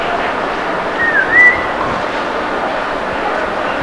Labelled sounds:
Maroon Oriole (Oriolus traillii)
- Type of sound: song
- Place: Pokhara, Fishtail Lodge area, Nepal
- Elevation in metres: 850
- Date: 1999-03-14
- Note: Road noise in background